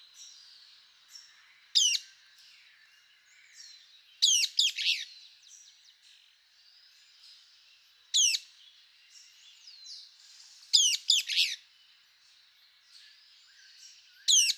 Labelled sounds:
Social Flycatcher (Myiozetetes similis)
- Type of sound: dawn song